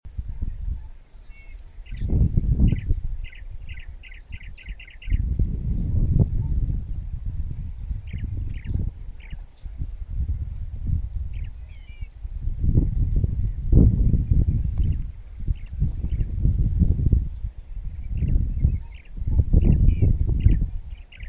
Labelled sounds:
Little Rush Warbler (Bradypterus baboecala)
- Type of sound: song
- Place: Marlborough Vlei, Harare, Zimbabwe
- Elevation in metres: 1650
- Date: 2010-11-14 16:30
- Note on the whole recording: Presumably ssp. transvaalensis in this location